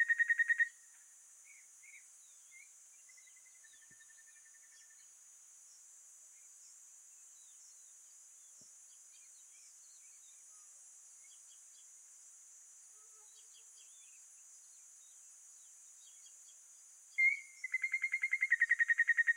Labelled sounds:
Savile's Bustard (Lophotis savilei)
- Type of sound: song